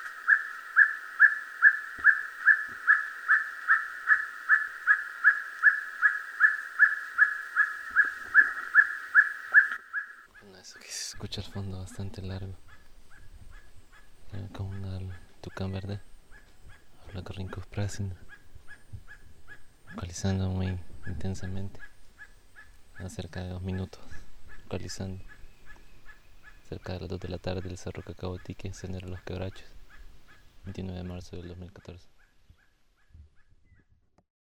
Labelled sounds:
Emerald Toucanet (Aulacorhynchus prasinus)
- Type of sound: song